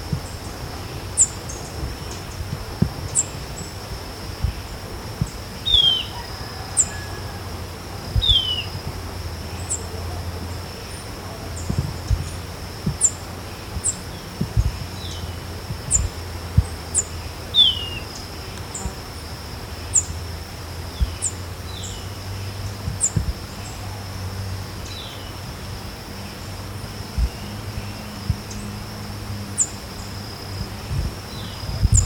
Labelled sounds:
Blue-browed Tanager (Tangara cyanotis)
- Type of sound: call